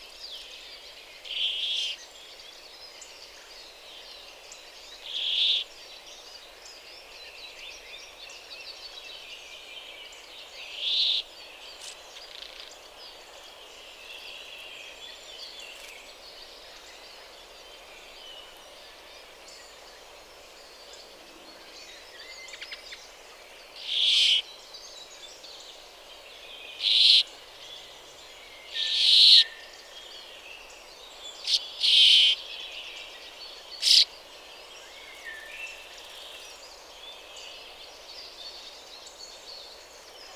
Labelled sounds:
Brambling (Fringilla montifringilla)
- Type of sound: song